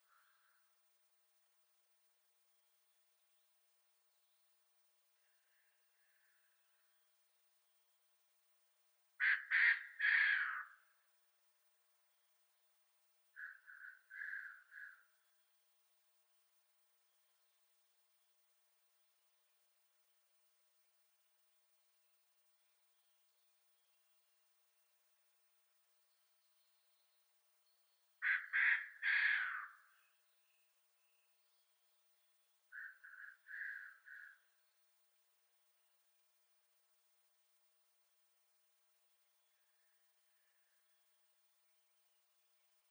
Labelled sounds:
Koklass Pheasant (Pucrasia macrolopha)
- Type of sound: call